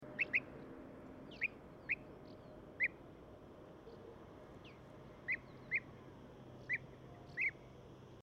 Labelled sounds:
European Bee-eater (Merops apiaster)
- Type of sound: alarm call
- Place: Marina Alta (near Xàbia), Alicante, Comunidad Valenciana, Spain
- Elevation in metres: 30
- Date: 2018-08-24 07:30